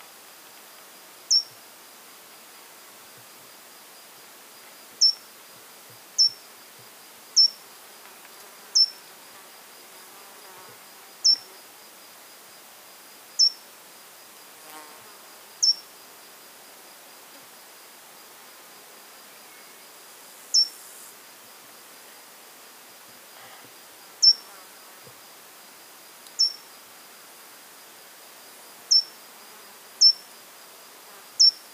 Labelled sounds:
Short-toed Treecreeper (Certhia brachydactyla)
- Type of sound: call
- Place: Hoya de Huesca/Plana de Uesca, Huesca, Aragón, Spain
- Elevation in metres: 1100
- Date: 2020-06-20 16:00